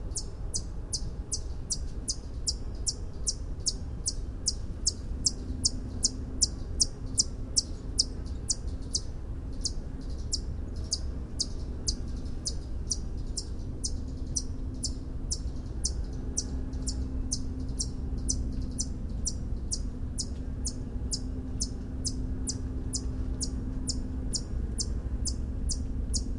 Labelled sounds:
White-eared Hummingbird (Basilinna leucotis)
- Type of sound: song